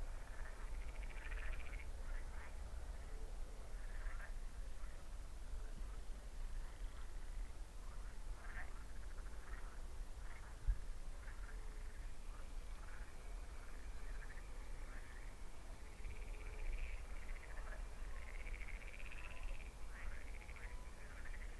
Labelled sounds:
Baillon's Crake (Zapornia pusilla)